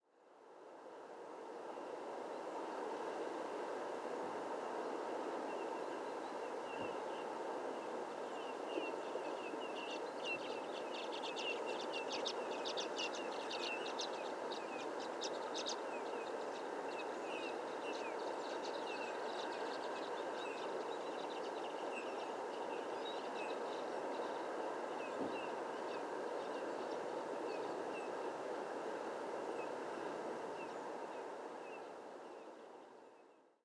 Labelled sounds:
Common Redpoll (Acanthis flammea)
- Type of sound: call, flight call
- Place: Landsort, Nynäshamn Municipality, Stockholms län, Sweden
- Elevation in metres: 10
- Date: 2023-11-12 08:30